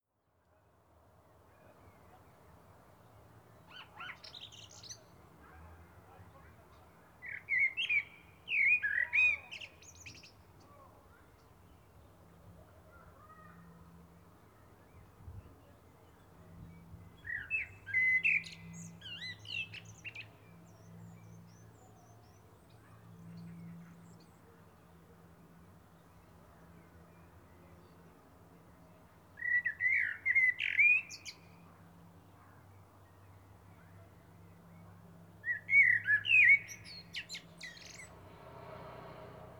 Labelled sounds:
Common Blackbird (Turdus merula)
- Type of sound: song
- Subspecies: merula
- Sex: male
- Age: adult
- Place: Hochdorf / Enz, Baden-Württemberg, Germany
- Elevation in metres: 360
- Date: 2022-03-27 16:06
- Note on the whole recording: See recording set From Dawn Till Dusk - Song of a Common Blackbird (Turdus merula merula) in the course of the day (27 March 2022)